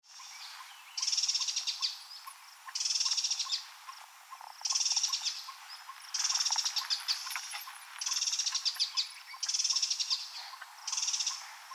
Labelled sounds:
Purple-banded Sunbird (Cinnyris bifasciatus)
- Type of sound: call
- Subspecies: microrhynchus
- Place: Oloololo Escarpment, West Maasai Mara, Kenya
- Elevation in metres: 1800
- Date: 2016-11-01 08:30